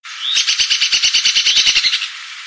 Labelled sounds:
Ladder-backed Woodpecker (Dryobates scalaris)
- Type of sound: call
- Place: Bushnell Tanks, Sunflower, Maricopa County, Arizona, United States
- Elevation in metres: 1000
- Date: 2015-03-04 16:30